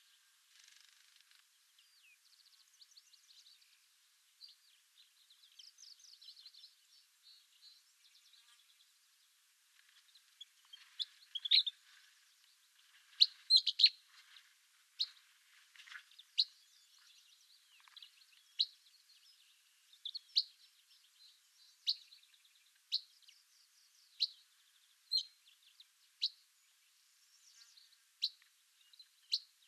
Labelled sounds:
American Dusky Flycatcher (Empidonax oberholseri)